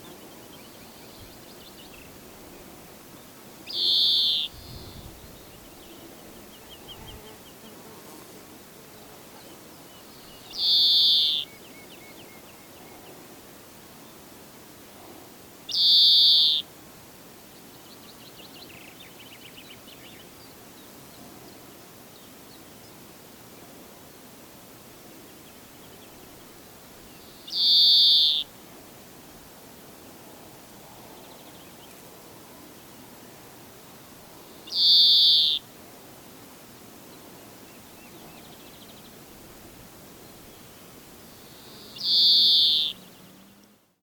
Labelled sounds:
European Greenfinch (Chloris chloris)
- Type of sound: call